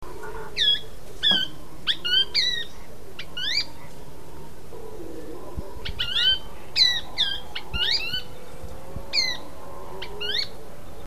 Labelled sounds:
White-lored Spinetail (Synallaxis albilora)
- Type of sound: call
- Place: Pantanal do Miranda - MS, Brazil
- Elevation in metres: 100
- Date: 2010-05-18 17:24